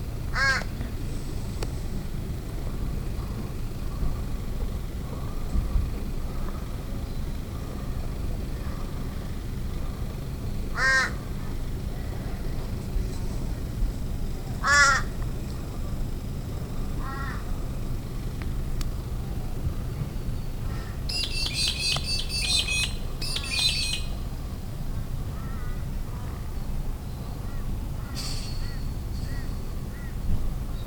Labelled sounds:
Torresian Crow (Corvus orru)
- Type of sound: call